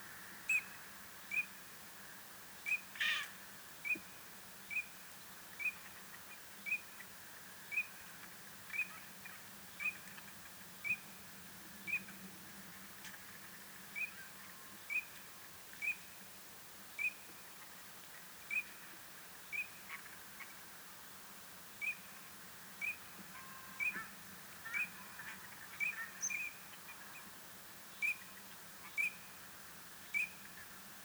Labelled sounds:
Eurasian Teal (Anas crecca)
- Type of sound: call
- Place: Suedsee, Laupheim, Biberach, Tübingen, Baden-Württemberg, Germany
- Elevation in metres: 500
- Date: 2023-12-19 10:09